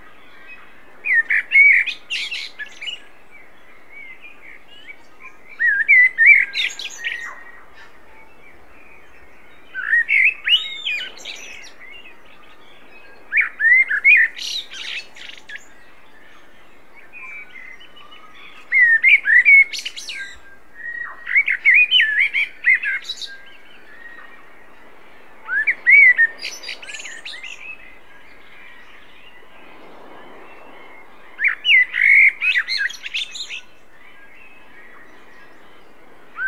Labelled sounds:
Common Blackbird (Turdus merula)
- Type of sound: song